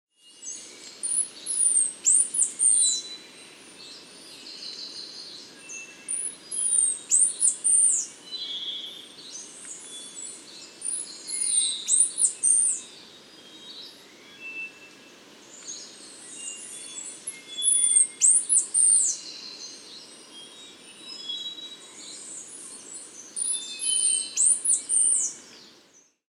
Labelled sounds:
Chestnut-capped Brushfinch (Arremon brunneinucha)
- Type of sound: song
- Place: Sendero los Quetzales (Cerro Punta side), Panama
- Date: 2015-03-02 7:00